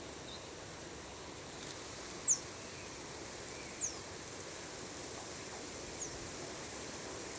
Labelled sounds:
Common Reed Bunting (Emberiza schoeniclus)
- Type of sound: call
- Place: Saint-Hilarion, Yvelines, Île-de-France, France
- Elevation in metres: 170
- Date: 2020-01-16 16:30